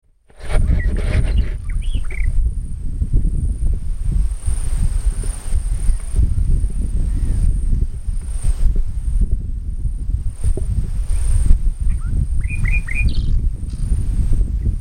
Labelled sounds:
Lesser Swamp Warbler (Acrocephalus gracilirostris)
- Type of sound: Song
- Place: Tabora Dam, Tanzania
- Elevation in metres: 1200
- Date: 2011-02-02 17:40